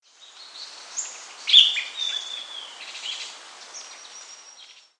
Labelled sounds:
Striated Bulbul (Alcurus striatus)
- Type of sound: call
- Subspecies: paulus
- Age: adult
- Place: Gaoligongshan National Nature Reserve, China
- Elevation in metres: 1800
- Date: 2019-12-30 15:00